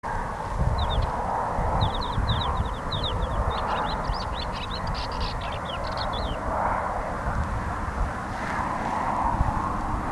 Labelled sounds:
Isabelline Wheatear (Oenanthe isabellina)
- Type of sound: song
- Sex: male
- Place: Svetloyarskiy rayon, Volgogradskaya oblast', Russian Federation
- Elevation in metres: 10
- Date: 2017-04-12 23:30